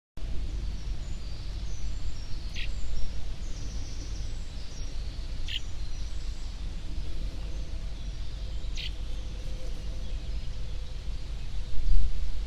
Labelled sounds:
Common Blackbird (Turdus merula)
- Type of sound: call
- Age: juvenile
- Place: Rozenburg, Rotterdam, Zuid-Holland, Netherlands
- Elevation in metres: 10
- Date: 2021-06-16 10:15